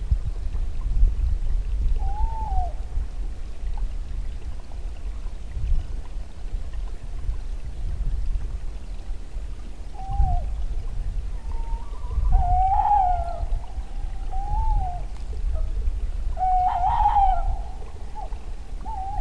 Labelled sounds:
Tawny Owl (Strix aluco)